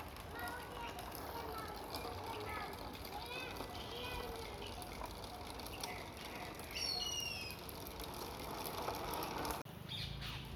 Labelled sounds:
Indian Grey Hornbill (Ocyceros birostris)